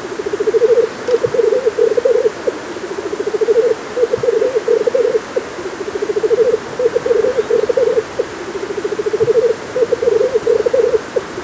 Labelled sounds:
Black Grouse (Lyrurus tetrix)